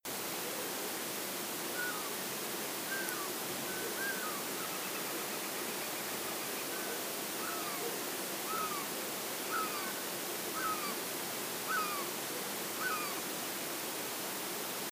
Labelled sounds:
Great Spotted Cuckoo (Clamator glandarius)
- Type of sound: nocturnal flight call
- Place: Tierra de Barros (near Hornachos), Badajoz, Extremadura, Spain
- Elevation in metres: 550
- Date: 2020-04-23 02:30
- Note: High-pass 500hz Noise-reduction -5db Normalized -6db Sound-trapped